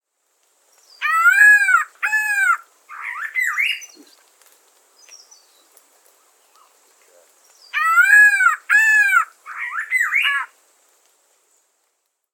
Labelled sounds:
Malayan Laughingthrush (Trochalopteron peninsulae)
- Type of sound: duet, song
- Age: adult
- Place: Cameron Highlands (near Brinchang), Pahang, Malaysia
- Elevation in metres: 1600
- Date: 2023-12-16 09:30